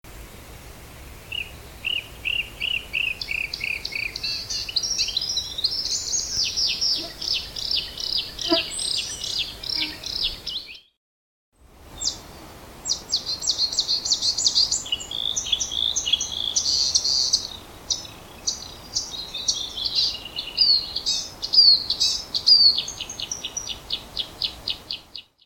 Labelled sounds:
Marsh Warbler (Acrocephalus palustris)
- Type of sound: imitation, song
- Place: Taipalsaari, South Karelia, Finland
- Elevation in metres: 10
- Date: 2021-06-18 10:00
- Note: Middle-Eastern/African bird propably being mimicked: Merops persicus / superciliosus 0:01. It sounds same as in XC195477 recorded by Ulf Elman. Other birds being mimicked: Carduelis carduelis 0:04, Poecile palustris 0:12, Carduelis spinus 0:20. Noise decreased with Audacity